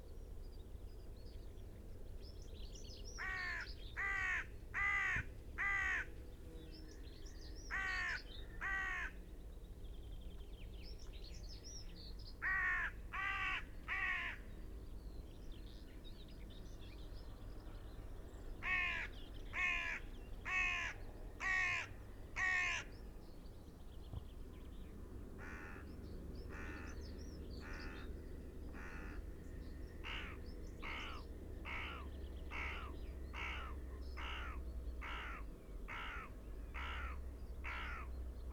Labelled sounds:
Carrion Crow (Corvus corone)